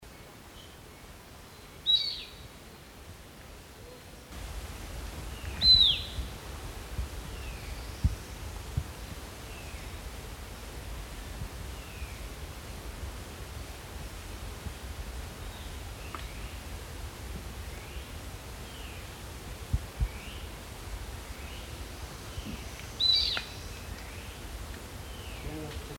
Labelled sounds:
Canary Flyrobin (Devioeca papuana)
- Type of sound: call
- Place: Baily bridge, below Tari Gap, Southern Highlands, Papua New Guinea
- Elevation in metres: 2460
- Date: 2006-12-25 09:45
- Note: First call natural, rest after pb. Seen well. Tape ref. B 259, 265-269